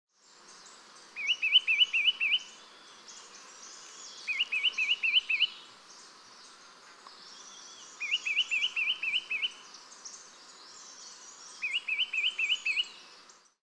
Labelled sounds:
White-tailed Nuthatch (Sitta himalayensis)